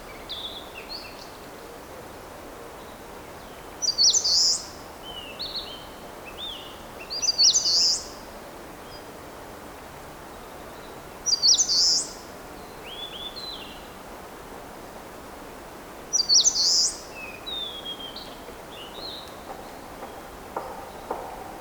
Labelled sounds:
Eastern Crowned Warbler (Phylloscopus coronatus)
- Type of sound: call